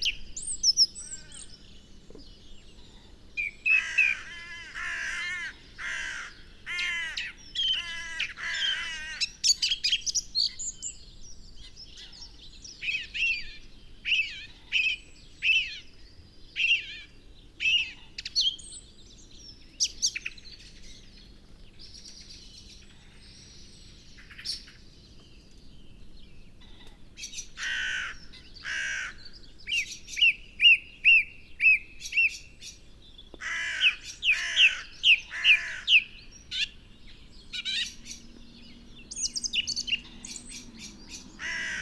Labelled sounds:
Song Thrush (Turdus philomelos)
- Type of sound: song